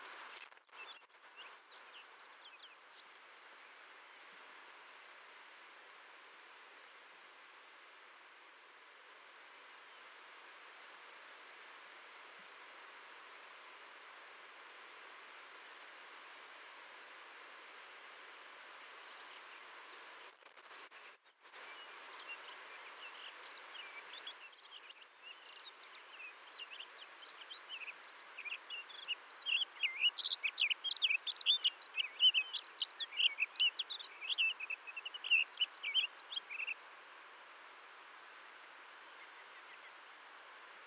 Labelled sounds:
Brewer's Sparrow (Spizella breweri)